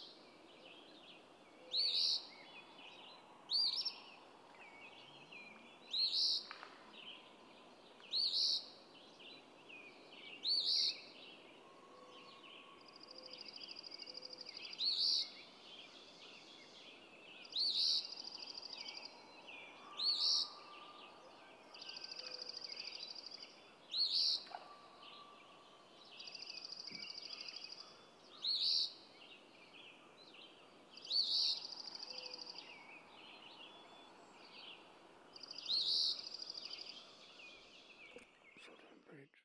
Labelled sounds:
Eastern Phoebe (Sayornis phoebe)
- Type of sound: song